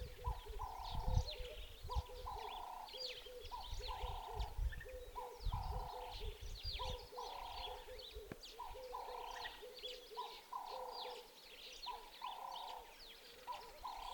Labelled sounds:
Ring-necked Dove (Streptopelia capicola)
- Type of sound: call